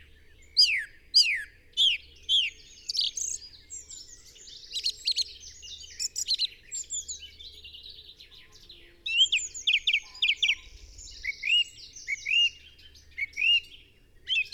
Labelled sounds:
Song Thrush (Turdus philomelos)
- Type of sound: song